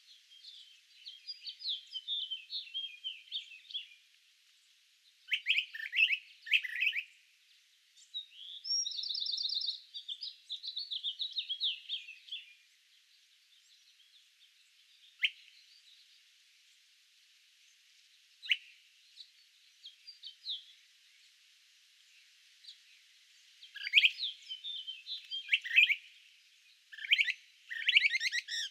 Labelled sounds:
Bewick's Wren (Thryomanes bewickii)
- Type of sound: song